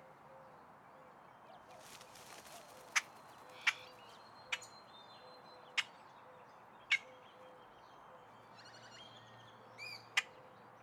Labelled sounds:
Great-tailed Grackle (Quiscalus mexicanus)